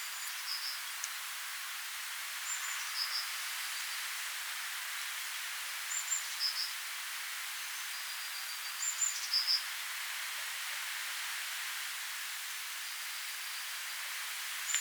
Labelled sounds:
Eurasian Blue Tit (Cyanistes caeruleus)
- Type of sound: song